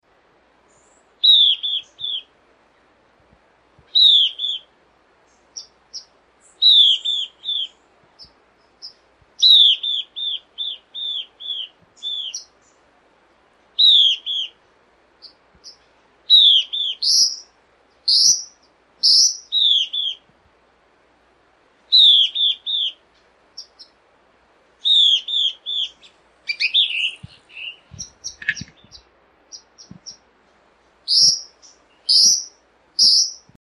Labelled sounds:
Euler's Flycatcher (Lathrotriccus euleri)
- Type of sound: song
- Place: Reserva Ecológica de Guapiaçu, RJ, Brazil
- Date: 2006-07-05 8:43